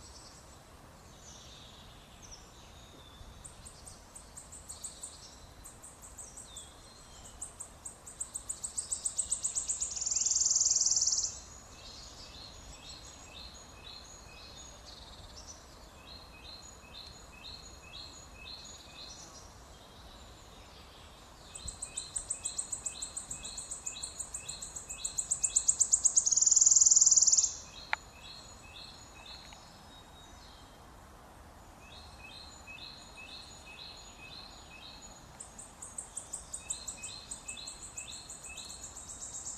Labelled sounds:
Wood Warbler (Phylloscopus sibilatrix)